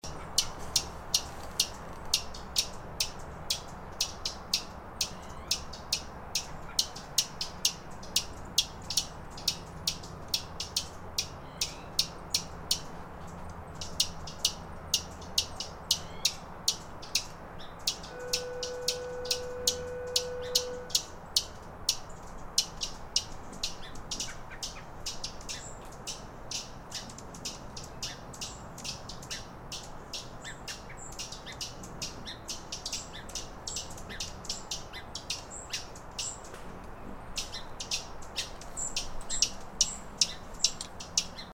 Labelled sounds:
Sooty Fox Sparrow (Passerella unalaschcensis)
- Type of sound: call, agitated calls
- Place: Swan Lake, Victoria, Vancouver Island, BC, Canada
- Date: 2012-11-16 08:32